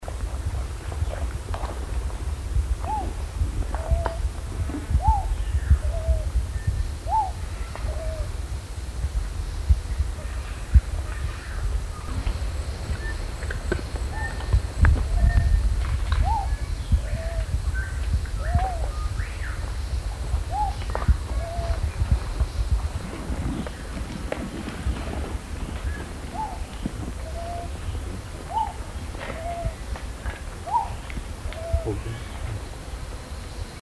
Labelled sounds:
MacKinlay's Cuckoo-Dove (Macropygia mackinlayi)
- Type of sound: song
- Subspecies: arossi
- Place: Mt Austen, Guadalcanal, Solomon Islands
- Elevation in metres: 360
- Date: 2006-11-19 06:30
- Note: Tape ref. A 346-347, 353-356, 363-364